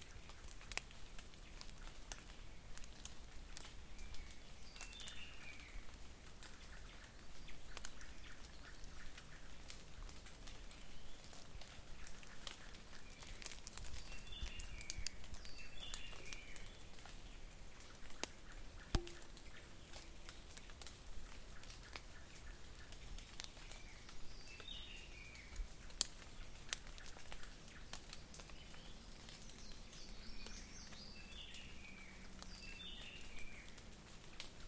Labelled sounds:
Blackish Tapaculo (Scytalopus latrans)
- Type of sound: song